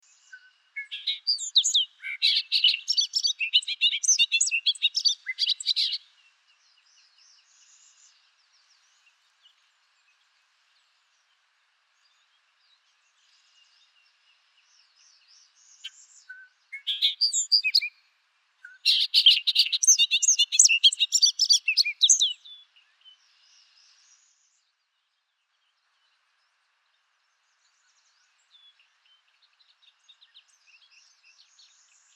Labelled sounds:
Bobolink (Dolichonyx oryzivorus)
- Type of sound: song
- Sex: male
- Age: adult
- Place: Tawas Point State Park (near East Tawas), Iosco County, Michigan, United States
- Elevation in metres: 180
- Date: 2023-05-19 07:41
- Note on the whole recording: male a half meter up in willows at the edge of the dunes; migrant; interval shortened at 1:30, now two males in a low bush along the dune; interval shortened at 5:05, same two males; shortened at 9:57, probably the same birds; best about 5:30 to 8:40